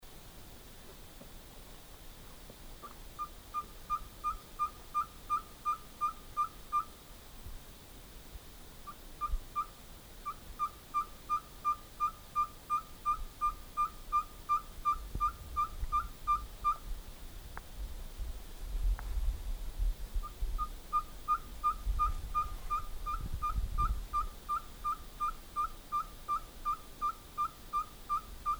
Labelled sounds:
Ferruginous Pygmy Owl (Glaucidium brasilianum)
- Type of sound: song
- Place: Argentina Campo Avalos, Casco Cambai, Monte Caseros, Corrientes, Argentina
- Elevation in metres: 80
- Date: 2010-08-18